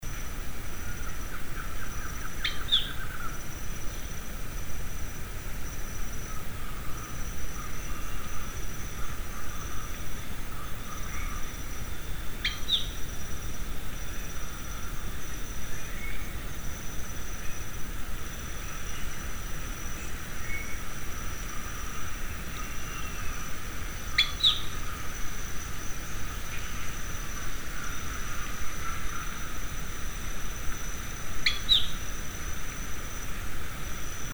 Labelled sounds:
Striolated Manakin (Machaeropterus striolatus)
- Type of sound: call
- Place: Estacion La Pradera (parte alta), Municipio Don Matias, Antioquia, Colombia
- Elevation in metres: 1550
- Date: 2000-06-19 10:50